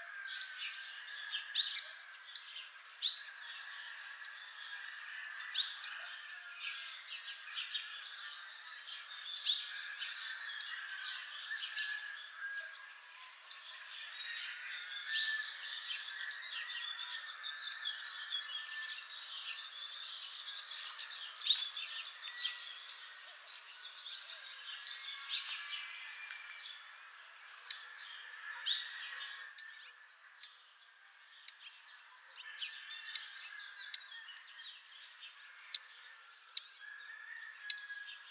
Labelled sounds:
MacGillivray's Warbler (Geothlypis tolmiei)
- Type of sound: call